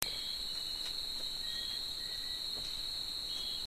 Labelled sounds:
Rufous-breasted Antthrush (Formicarius rufipectus)
- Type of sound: song
- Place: Honduras Alto, El Carmen, Serrania de los Yariguies, Colombia
- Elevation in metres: 1600